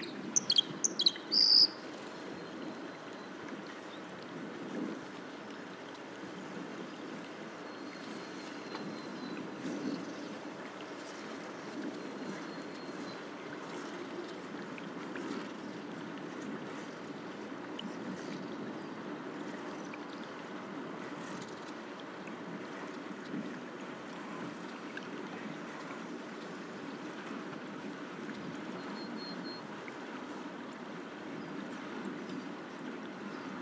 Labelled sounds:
White-throated Dipper (Cinclus cinclus)
- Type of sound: song